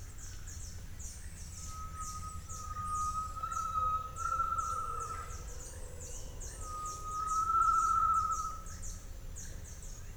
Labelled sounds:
Great Tinamou (Tinamus major)
- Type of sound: song